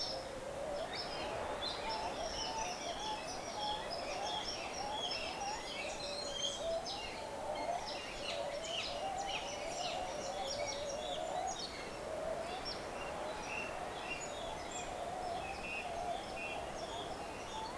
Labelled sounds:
Grey-faced Petrel (Pterodroma gouldi)
- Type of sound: flight call